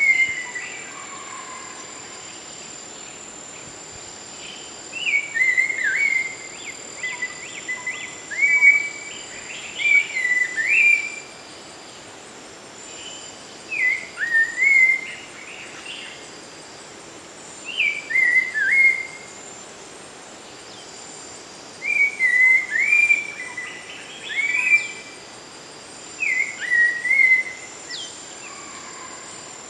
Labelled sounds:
Abbott's Babbler (Malacocincla abbotti)
- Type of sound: song